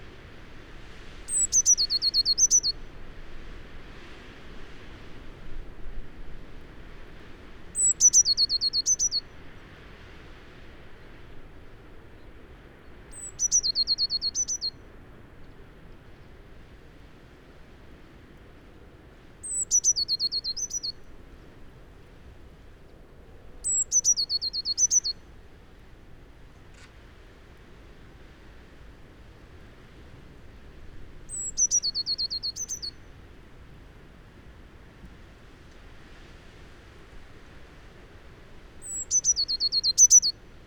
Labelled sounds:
Eurasian Blue Tit (Cyanistes caeruleus)
- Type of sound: call